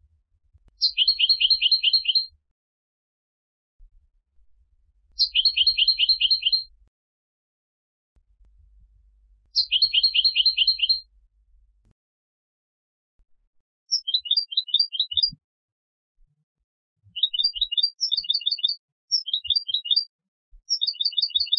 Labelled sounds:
European Goldfinch (Carduelis carduelis)
- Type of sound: song